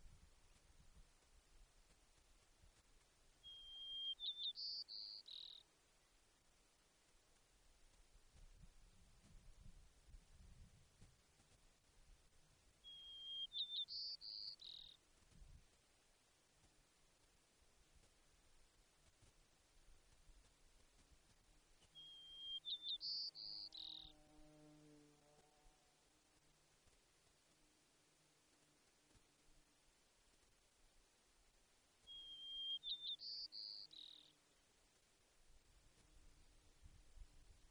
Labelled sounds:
White-crowned Sparrow (Zonotrichia leucophrys)
- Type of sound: song